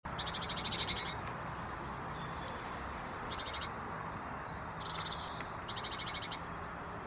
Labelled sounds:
Great Tit (Parus major)
- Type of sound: call
- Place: Dommelplantsoen, Eindhoven, Noord-Brabant, Netherlands
- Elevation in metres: 20
- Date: 2020-03-14 10:08